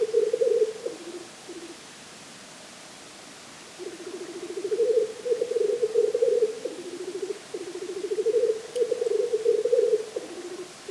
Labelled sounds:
Black Grouse (Lyrurus tetrix)
- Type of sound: song